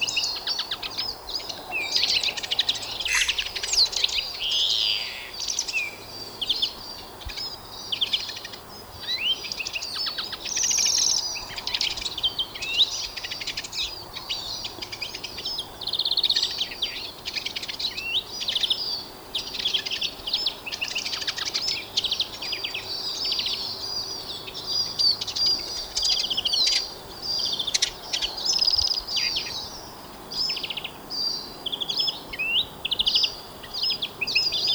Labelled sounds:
European Greenfinch (Chloris chloris)
- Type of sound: song